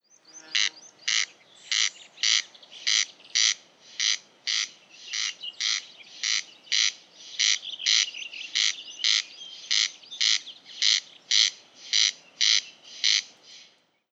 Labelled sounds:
Corn Crake (Crex crex)
- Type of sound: song
- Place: Ekmans, Umeå, Västerbottens län, Sweden
- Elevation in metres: 10
- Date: 2022-06-25 23:00